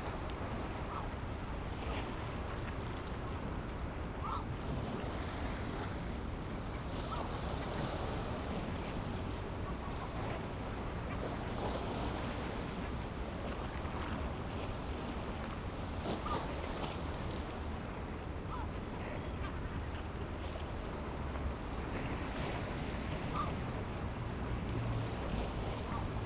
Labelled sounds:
European Herring Gull (Larus argentatus)